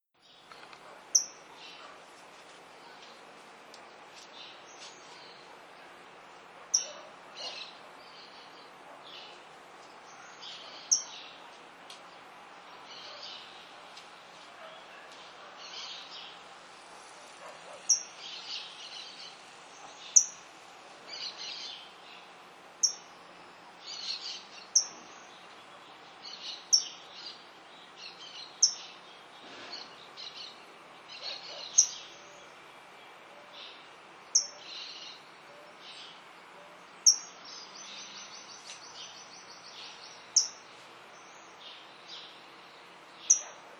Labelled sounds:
Saffron Finch (Sicalis flaveola)
- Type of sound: call
- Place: Alto dos Ypes, Mogi-Guaçu-SP, Brazil
- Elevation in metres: 650
- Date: 2018-07-16 06:53